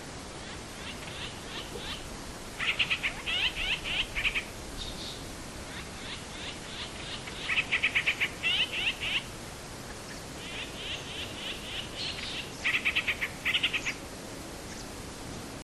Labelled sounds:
Grey-olive Greenbul (Phyllastrephus cerviniventris)
- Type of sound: song